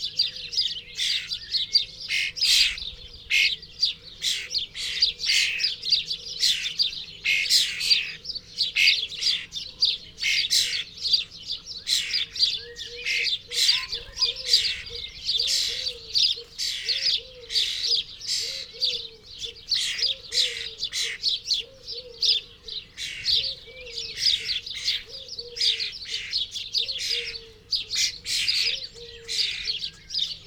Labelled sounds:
Common Starling (Sturnus vulgaris)